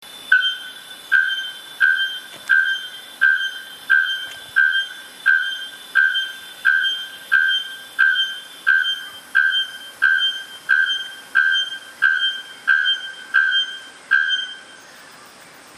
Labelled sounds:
Bare-throated Bellbird (Procnias nudicollis)
- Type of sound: song
- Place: Cotia, Cotia, São Paulo, Brazil
- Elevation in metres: 800
- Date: 2015-01-15 14:30